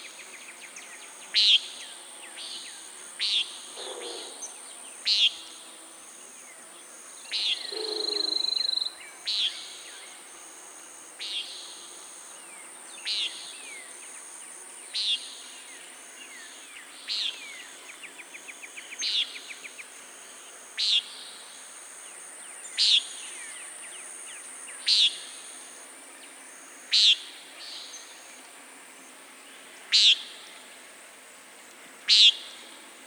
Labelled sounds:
Common Nighthawk (Chordeiles minor)
- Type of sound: flight call